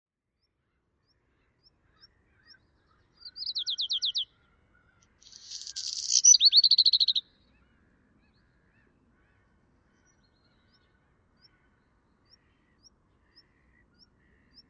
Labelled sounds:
Black Redstart (Phoenicurus ochruros)
- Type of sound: song
- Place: Podersdorf am See, Neusiedl am See, Burgenland, Austria
- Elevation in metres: 120
- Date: 2019-03-22 05:30